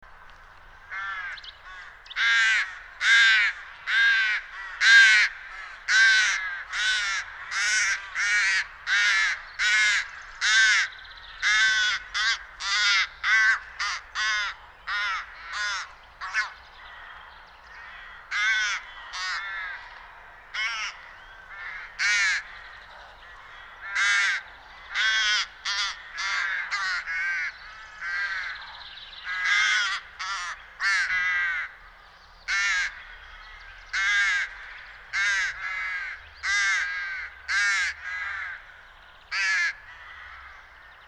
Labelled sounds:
Rook (Corvus frugilegus)
- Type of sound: begging call
- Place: Noyers, Yonne, Burgandy, France
- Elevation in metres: 180
- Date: 2006-04-04
- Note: Colony